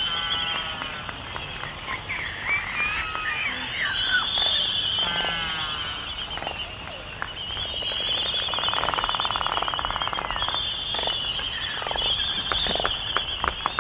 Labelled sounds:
Laysan Albatross (Phoebastria immutabilis)
- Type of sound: call